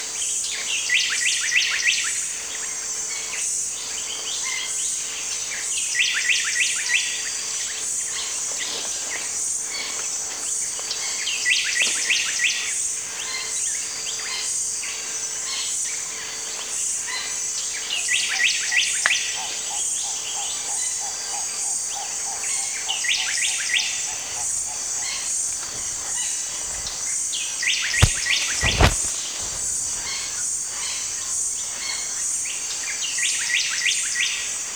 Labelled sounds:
Common Square-tailed Drongo (Dicrurus ludwigii)
- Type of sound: call
- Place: Ukami Forest, Udzungwa Mts, Iringa Region, Tanzania
- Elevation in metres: 1140
- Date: 2003-02-25
- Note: 'Mt. squirrel' in the background - need some one to work one these squirrels - pretty complex (most likely Heliosciurus undulatus - according to Thorington et al. 2012). We need a site like XC for mammals and for frogs!!